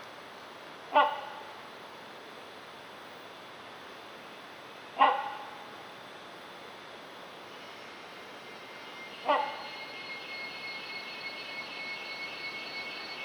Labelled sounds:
Rhinoceros Hornbill (Buceros rhinoceros)
- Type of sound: song